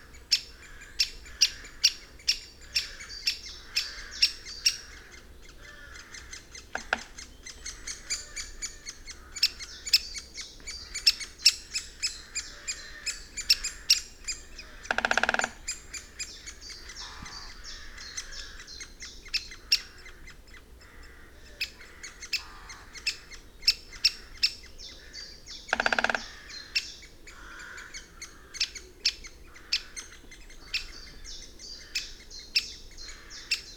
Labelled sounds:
Great Spotted Woodpecker (Dendrocopos major)